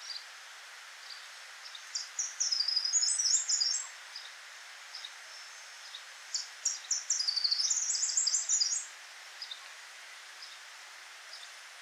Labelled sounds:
Purple-banded Sunbird (Cinnyris bifasciatus)
- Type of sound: song